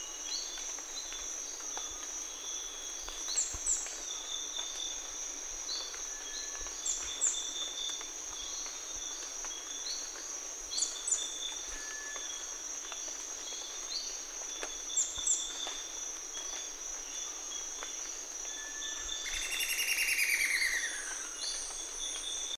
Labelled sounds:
Amazonian Barred Woodcreeper (Dendrocolaptes certhia)
- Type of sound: song